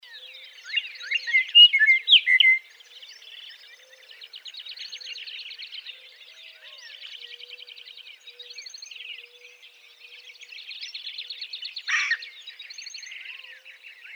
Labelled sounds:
Scott's Oriole (Icterus parisorum)
- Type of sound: dawn song
- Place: State Line Road, Hidalgo County, New Mexico, United States
- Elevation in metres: 1200
- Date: 2015-06-07 04:52
- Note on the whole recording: adult male that changed perches on yuccas stalks several times; 2nd recording of this bird on this date (and perhaps an individual recorded on other dates)